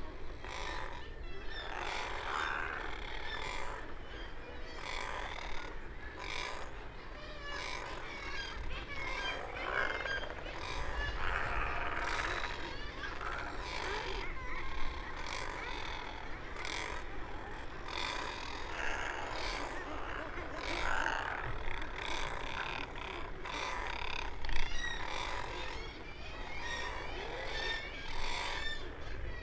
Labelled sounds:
Razorbill (Alca torda)
- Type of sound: call